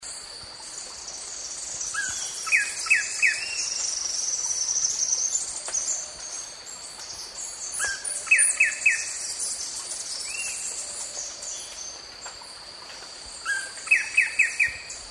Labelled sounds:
Blackish Antbird (Cercomacroides nigrescens)
- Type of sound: song
- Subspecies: aequatorialis
- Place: Sector Colibrí, Cordillera del Cóndor (Zamora Chinchipe), Ecuador
- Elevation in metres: 1400
- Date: 2012-11-16 07:00
- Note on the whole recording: Esta especie siempre fue registrada en el borde del bosque cerca de los cuerpos de agua existentes